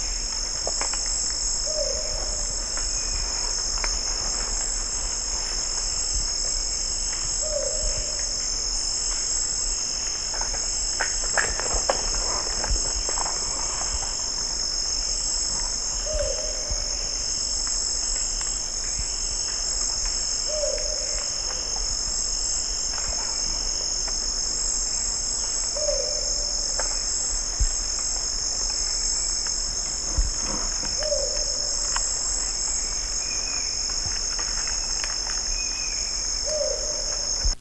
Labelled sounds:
Rufous-winged Ground Cuckoo (Neomorphus rufipennis)
- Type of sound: Song
- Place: San Miguel de Betania, north of Las Claritas, Bolivar, Venezuela
- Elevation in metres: 170
- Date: 1994-07-14 10:00
- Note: Bird not seen, ID 95% certain